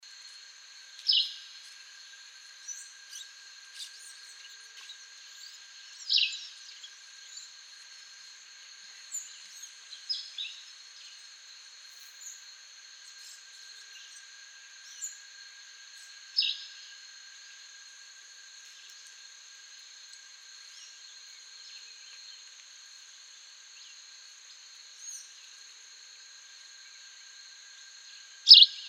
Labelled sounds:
Yellow-green Vireo (Vireo flavoviridis)
- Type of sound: song
- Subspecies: flavoviridis
- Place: Paval, Chiapas, Mexico
- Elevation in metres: 500
- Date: 2015-03-29 09:54
- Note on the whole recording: not seen; singing from the canopy; just doing single notes, which is what many seem to be doing